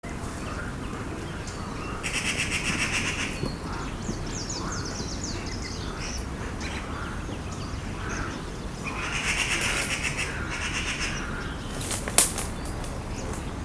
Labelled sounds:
Eurasian Magpie (Pica pica)
- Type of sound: call
- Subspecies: bactriana
- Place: Temirlan, Ordabasy District, South Kazakhstan, Kazakhstan
- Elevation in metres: 280
- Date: 2014-05-15 06:30